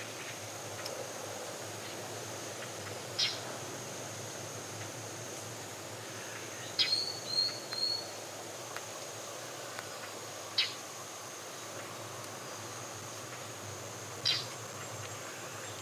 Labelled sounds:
Yellow-breasted Chat (Icteria virens)
- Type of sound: call